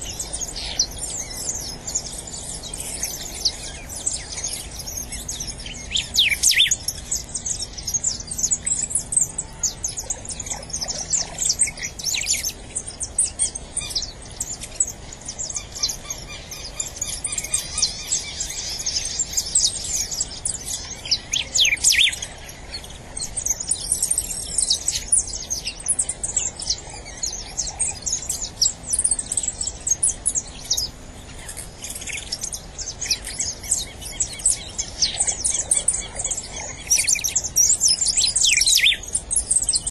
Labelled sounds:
Shiny Cowbird (Molothrus bonariensis)
- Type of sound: song